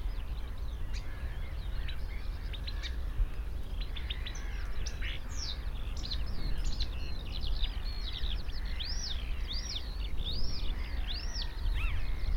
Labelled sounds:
Marsh Warbler (Acrocephalus palustris)
- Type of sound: song